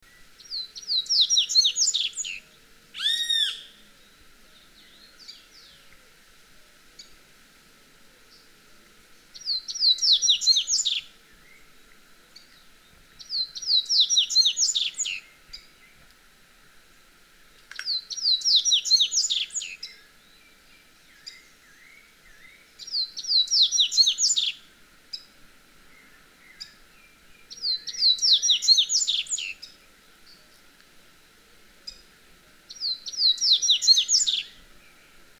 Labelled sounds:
Double-collared Seedeater (Sporophila caerulescens)
- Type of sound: song
- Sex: male
- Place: Botucatu, São Paulo, Brazil
- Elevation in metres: 850
- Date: 2016-12-17 07:00
- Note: FCF01884 - Fonoteca Casa da Floresta